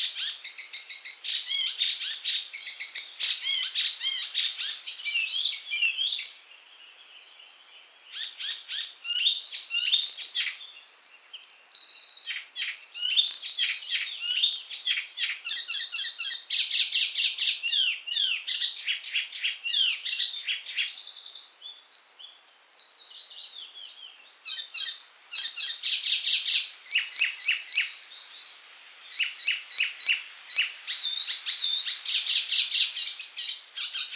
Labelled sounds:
Icterine Warbler (Hippolais icterina)